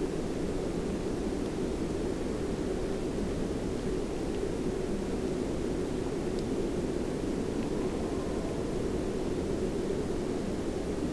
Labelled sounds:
Ural Owl (Strix uralensis)